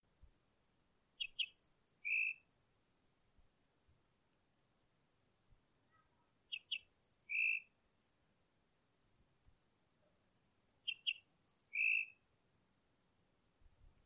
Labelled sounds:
Black-throated Sparrow (Amphispiza bilineata)
- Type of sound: song
- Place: Hidden Valley Campground, Joshua Tree National Park, California, United States
- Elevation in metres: 1300
- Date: 2017-04-30 17:00